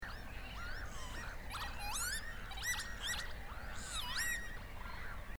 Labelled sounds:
Northern Lapwing (Vanellus vanellus)
- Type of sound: flight call
- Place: Frampton Marsh, Lincolnshire, United Kingdom
- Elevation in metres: 10
- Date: 2020-03-16 07:30
- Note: Display call from bird over scrapes